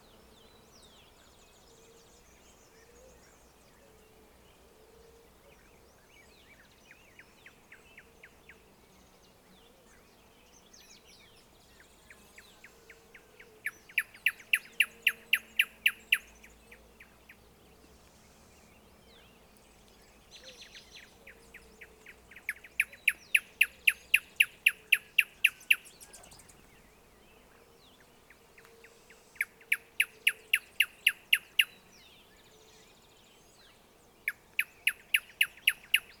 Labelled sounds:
Elegant Crescentchest (Melanopareia elegans)
- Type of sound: song